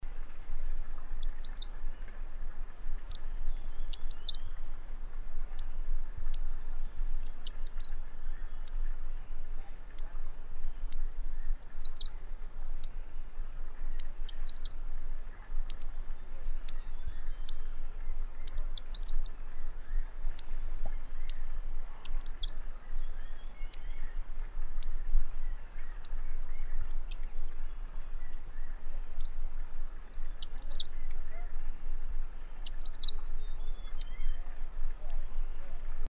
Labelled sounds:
Grey-sided Bush Warbler (Cettia brunnifrons)
- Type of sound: song
- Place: Eaglenest Wildlife Sanctuary, Arunachal Pradesh, India
- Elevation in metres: 2150
- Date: 2011-04-22 18:05